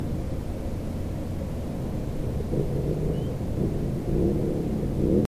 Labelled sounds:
Swainson's Thrush (Catharus ustulatus)
- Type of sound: flight call, nocturnal flight call, nfc
- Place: Dover, Kent County, Delaware, United States
- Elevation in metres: 10
- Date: 2016-05-13 22:30